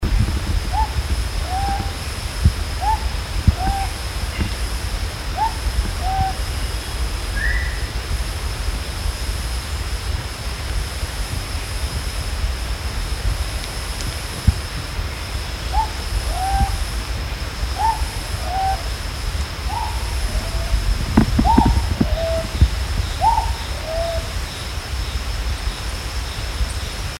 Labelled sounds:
MacKinlay's Cuckoo-Dove (Macropygia mackinlayi)
- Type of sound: song
- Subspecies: arossi
- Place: Baranaigasi Ridge, Makira, Solomon Islands
- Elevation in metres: 900
- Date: 2006-12-04 08:00
- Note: Tape ref. B 352-358